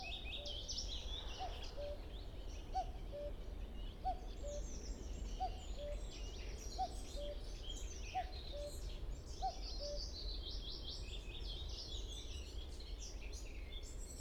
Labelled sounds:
Common Cuckoo (Cuculus canorus)
- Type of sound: song
- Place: Mendip District, (near Westhay), Somerset, England, United Kingdom
- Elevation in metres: 10
- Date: 2019-04-26 12:09